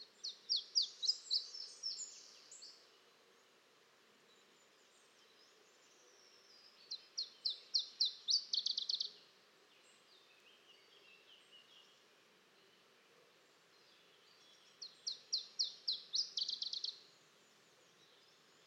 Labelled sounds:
Iberian Chiffchaff (Phylloscopus ibericus)
- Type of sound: song